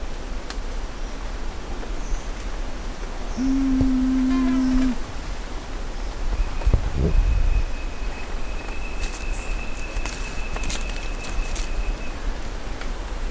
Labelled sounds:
Banded Ground Cuckoo (Neomorphus radiolosus)
- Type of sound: song
- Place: Un Poco del Choco, Pichincha, Ecuador
- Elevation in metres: 1700
- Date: 2014-11-26 11:00